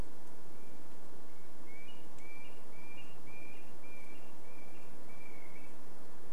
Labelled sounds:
Eurasian Stone-curlew (Burhinus oedicnemus)
- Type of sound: nocturnal flight call
- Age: adult
- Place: La Roche-sur-Yon, Vendée, Pays de la Loire, France
- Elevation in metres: 60
- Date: 2020-06-23 00:29
- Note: High Pass filter 200 Hz